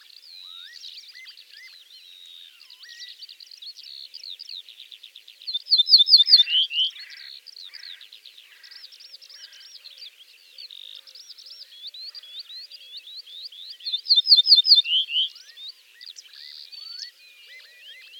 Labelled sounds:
Ortolan Bunting (Emberiza hortulana)
- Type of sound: song